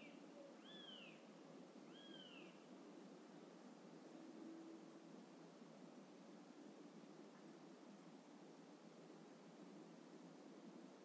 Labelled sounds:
Northern Goshawk (Accipiter gentilis)
- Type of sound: call